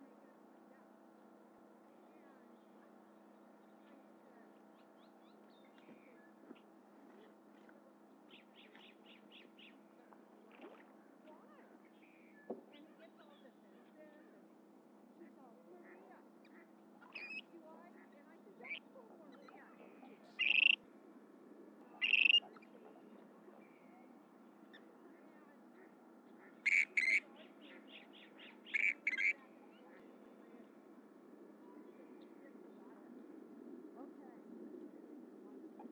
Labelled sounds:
Western Grebe (Aechmophorus occidentalis)